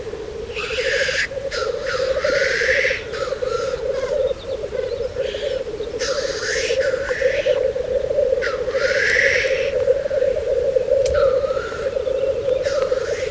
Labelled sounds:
Black Grouse (Lyrurus tetrix)
- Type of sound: song